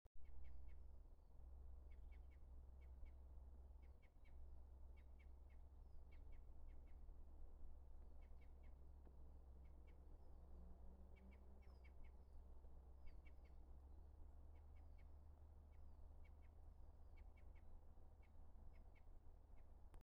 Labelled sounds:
Red Crossbill (Loxia curvirostra)
- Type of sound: call
- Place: Highland Council, Scotland, United Kingdom
- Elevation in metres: 320
- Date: 2022-04-24 16:00